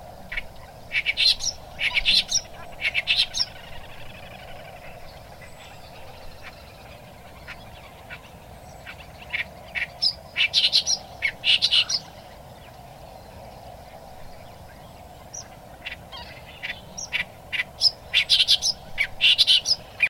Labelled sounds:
Great Reed Warbler (Acrocephalus arundinaceus)
- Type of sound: call